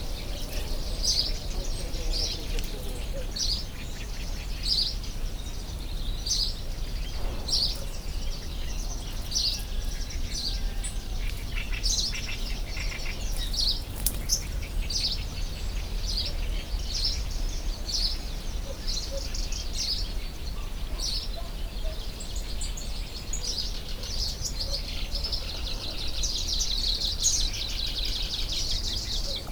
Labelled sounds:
Two-barred Warbler (Phylloscopus plumbeitarsus)
- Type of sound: call